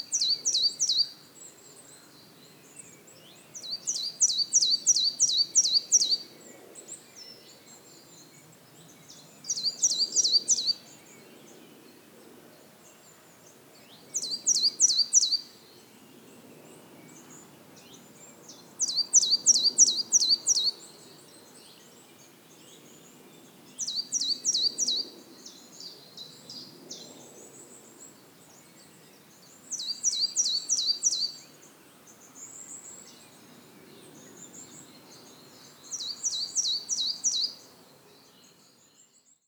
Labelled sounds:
Coal Tit (Periparus ater)
- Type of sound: song